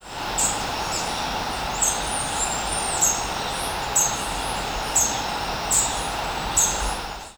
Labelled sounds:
Violet Sabrewing (Campylopterus hemileucurus)
- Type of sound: song
- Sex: male
- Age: adult
- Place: Tapantí National Park, Costa Rica
- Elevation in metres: 1300
- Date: 2020-05-23 09:30